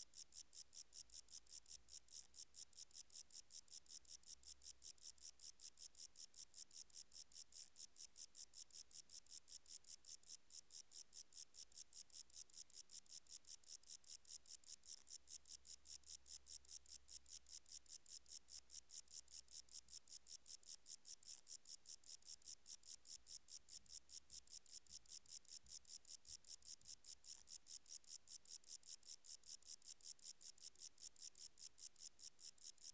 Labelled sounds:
Metrioptera saussuriana
- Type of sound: calling song